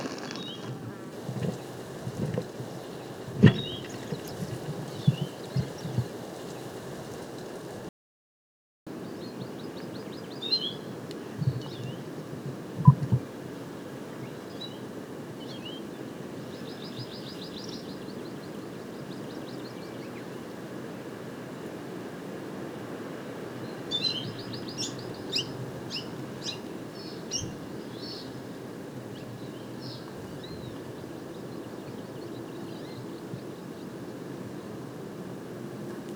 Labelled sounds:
Hawaii Amakihi (Chlorodrepanis virens)
- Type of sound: call
- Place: Kaohe Game Management Area, Hawaii, United States
- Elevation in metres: 2100
- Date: 2023-01-06 09:30
- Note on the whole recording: ID confirmed by Lance Tanino in the forum. Thank you!